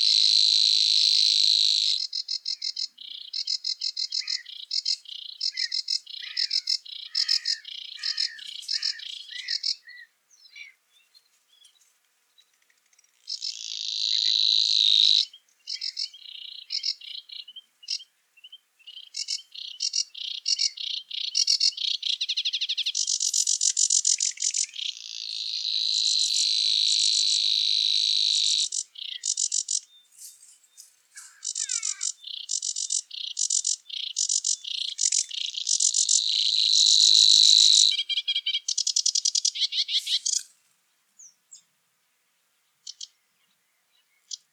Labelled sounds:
Savi's Warbler (Locustella luscinioides)
- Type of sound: song